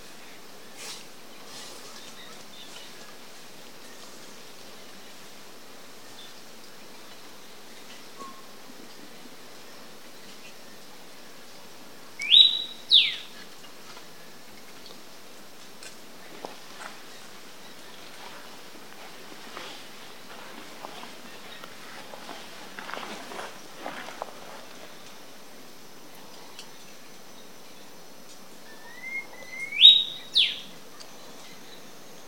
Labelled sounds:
Pale-bellied Mourner (Rhytipterna immunda)
- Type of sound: song